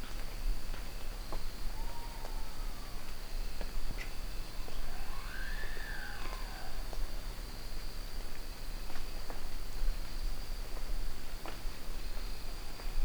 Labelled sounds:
Wattled Guan (Aburria aburri)
- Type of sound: song